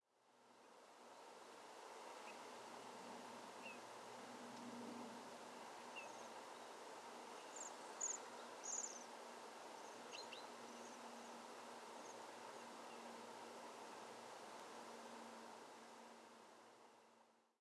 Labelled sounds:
Bohemian Waxwing (Bombycilla garrulus)
- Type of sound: call, flight call
- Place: Landsort, Nynäshamn Municipality, Stockholms län, Sweden
- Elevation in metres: 10
- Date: 2023-11-09 09:00
- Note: Calls from passage migrant